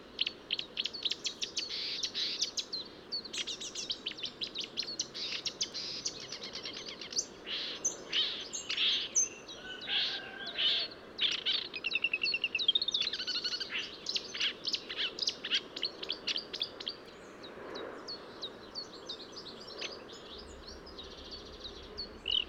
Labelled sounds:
Marsh Warbler (Acrocephalus palustris)
- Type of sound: song